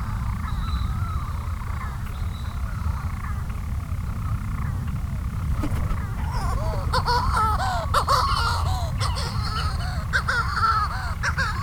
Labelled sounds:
Manx Shearwater (Puffinus puffinus)